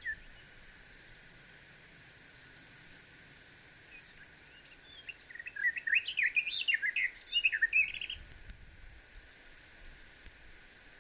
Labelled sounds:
Garden Warbler (Sylvia borin)
- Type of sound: song